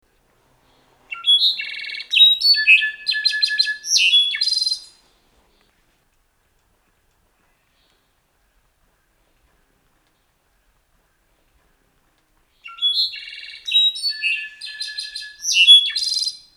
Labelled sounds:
Slate-colored Solitaire (Myadestes unicolor)
- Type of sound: song
- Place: Oaxaca-Tuxtepec Highway, above Valle Nacional, Oaxaca, Mexico
- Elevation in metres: 1600
- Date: 2015-03-21 13:15